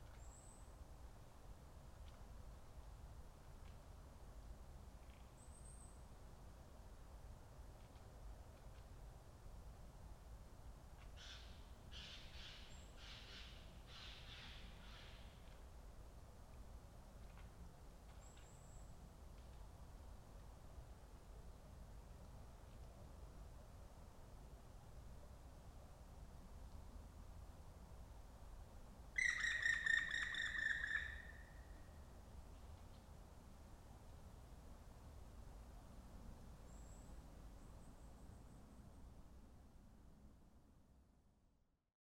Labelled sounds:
Black Woodpecker (Dryocopus martius)